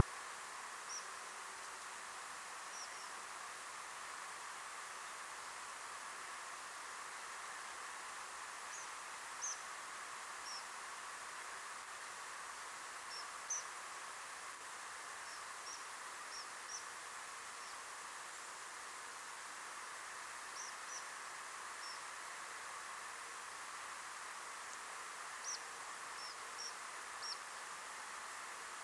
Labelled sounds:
Tree Pipit (Anthus trivialis)
- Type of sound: flight call
- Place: Maarn, Utrechtse Heuvelrug, Utrecht, Netherlands
- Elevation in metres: 10
- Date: 2019-08-27 05:30